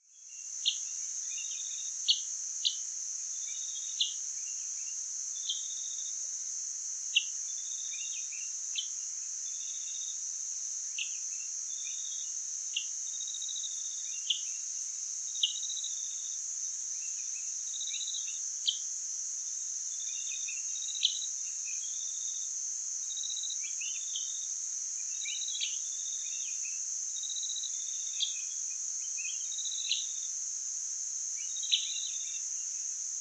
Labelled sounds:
Grey-crowned Warbler (Phylloscopus tephrocephalus)
- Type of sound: call
- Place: Pha Ngern valley and viewpoint, Vang Vieng, Vientiane Province, Laos
- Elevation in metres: 500
- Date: 2021-02-27 09:00